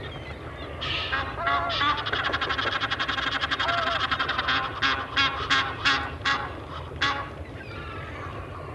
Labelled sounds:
Egyptian Goose (Alopochen aegyptiaca)
- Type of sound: call
- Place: Redhouse Reservoir, North Yorkshire, England, United Kingdom
- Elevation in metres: 10
- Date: 2022-12-03 07:00
- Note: calls of pair arriving at lake; 200Hz narrow band filter to reduce pump noise